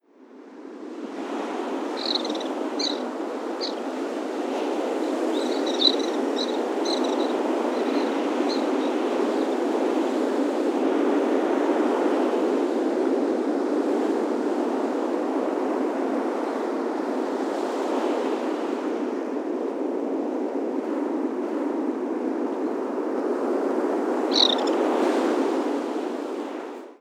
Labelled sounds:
Black Turnstone (Arenaria melanocephala)
- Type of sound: alarm call
- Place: Cayucos, San Luis Obispo County, California, United States
- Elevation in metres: 0
- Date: 2020-10-04 12:27
- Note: Long pause, calls again at 0:24.3 .(Sennheiser ME62 omni mic, 24 inch Roché parabola, Marantz PMD 661)